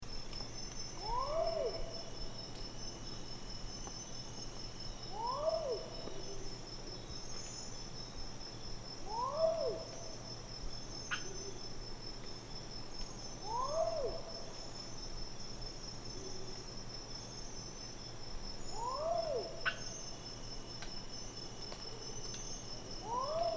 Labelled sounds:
Long-tailed Potoo (Nyctibius aethereus)
- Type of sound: song
- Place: Parauapebas, State of Pará- Serra do Carajás-Serra Norte, Brazil
- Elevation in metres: 360
- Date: 2019-04-25 05:30